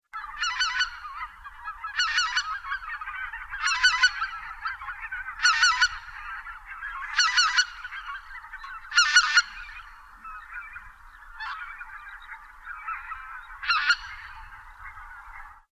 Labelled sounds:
Greater White-fronted Goose (Anser albifrons)